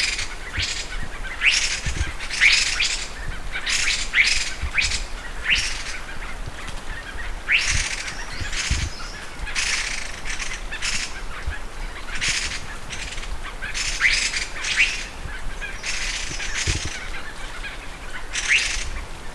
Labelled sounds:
Coral-billed Scimitar Babbler (Pomatorhinus ferruginosus)